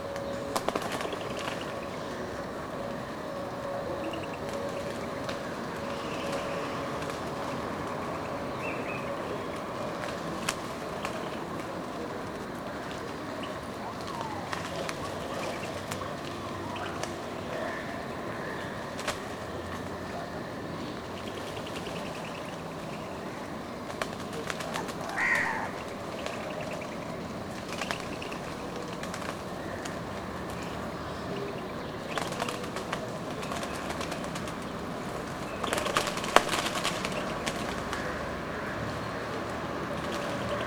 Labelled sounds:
Yellow-footed Green Pigeon (Treron phoenicopterus)
- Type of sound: call
- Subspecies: phoenicopterus
- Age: adult
- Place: Gulshan Lake Park (near Dhaka), Dhaka District, Dhaka Division, Bangladesh
- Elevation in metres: 0
- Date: 2023-12-15 07:00
- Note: Very interesting observation of around 100 Yellow-footed Green Pigeons arriving pre-dawn at a strangler fig tree Ficus sp which has been in fruit for several days. The majority of birds arrive synchronously in flocks of 20 or so birds in the course of a few minutes and there is a very active 15 minute period of rapid feeding with much aggression after which 70% of the birds depart leaving 30 or so birds to feed all day. The only calls heard have been in this period of aggressive feeding and they are extremely quiet. The full crooning call is given at 15secs and is not easily heard over background noise (but was quite close to the mic) and second little growl is given at 25s but overlain by a House Crow call. There is a really big fight audible towards the end of the recording. Lots of feathers and fruits drop from the tree in all the activity